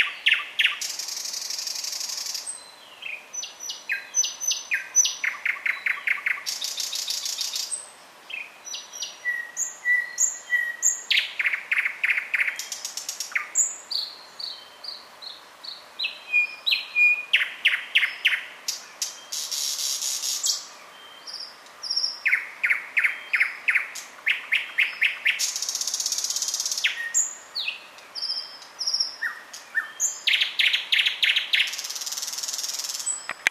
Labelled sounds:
Thrush Nightingale (Luscinia luscinia)
- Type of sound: song